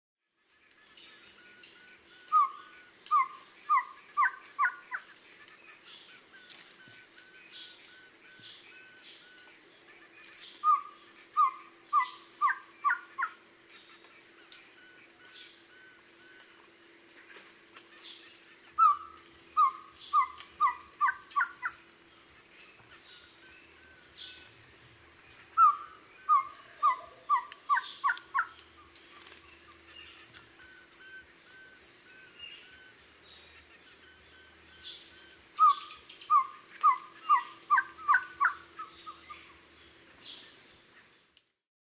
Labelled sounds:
Blackish-grey Antshrike (Thamnophilus nigrocinereus)